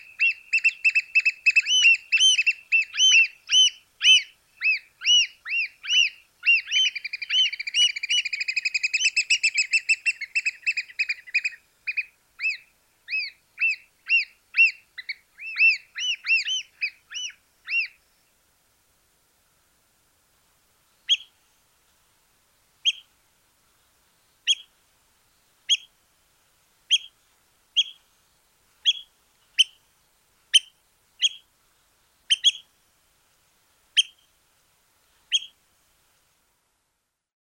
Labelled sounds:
American Oystercatcher (Haematopus palliatus)